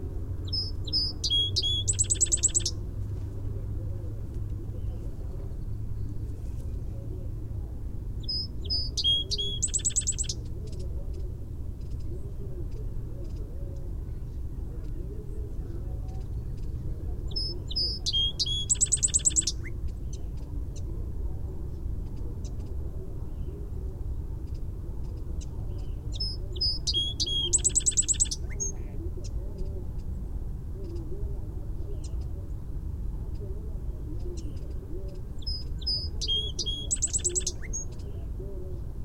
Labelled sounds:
Song Sparrow (Melospiza melodia)
- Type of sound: song
- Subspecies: mexicana
- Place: Mexico City, Federal District, laguna de San Gregorio Atpulco, Mexico
- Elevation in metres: 2200
- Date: 2014-01-22 06:30
- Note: human voice in background